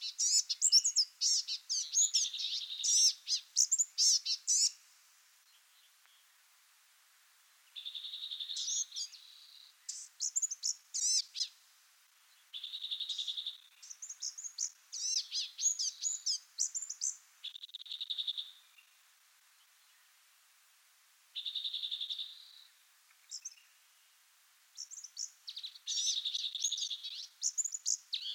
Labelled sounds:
Blue-grey Gnatcatcher (Polioptila caerulea)